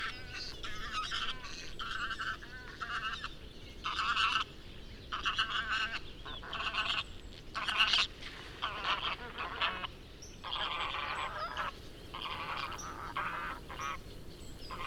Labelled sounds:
Greylag Goose (Anser anser)
- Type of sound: call, flight call
- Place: Mendip District, (near Westhay), Somerset, England, United Kingdom
- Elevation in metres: 10
- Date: 2019-04-28 06:14
- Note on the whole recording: Greylag call ... not filtered ... parabolic ... background noise